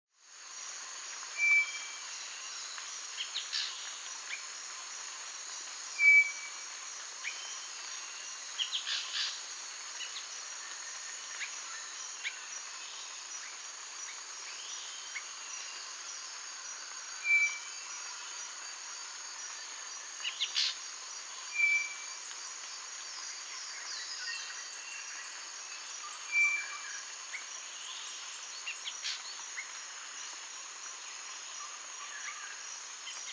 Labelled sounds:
Maroon-breasted Philentoma (Philentoma velata)
- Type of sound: call, song
- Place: Kawag Danum, Sabah, Borneo, Malaysia
- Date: 2017-02-18 06:45